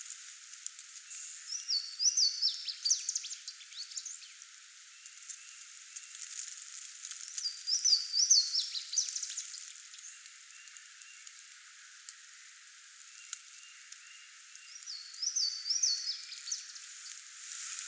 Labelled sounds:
Louisiana Waterthrush (Parkesia motacilla)
- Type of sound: song
- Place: Portage Lake Unit, Waterloo Township, Jackson County, Michigan, United States
- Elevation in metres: 280
- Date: 2023-04-08 13:32